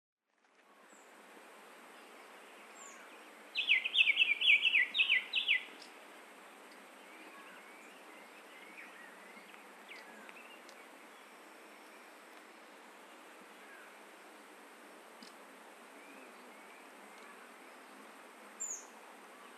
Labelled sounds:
Diademed Tanager (Stephanophorus diadematus)
- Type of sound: song
- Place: Delfim Moreira, Delfim Moreira, Minas Gerais, Brazil
- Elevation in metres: 1800
- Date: 2015-01-18 10:38